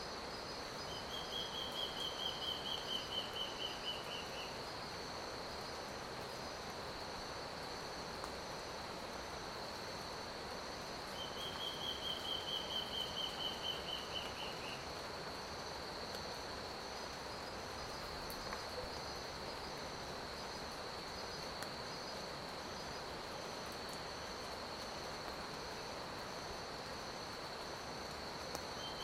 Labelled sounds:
Black-faced Antbird (Myrmoborus myotherinus)
- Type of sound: song
- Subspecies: elegans
- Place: Bosques de Bavaria, Villavicencio, Meta, Colombia
- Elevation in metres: 650
- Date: 2015-07-12 07:00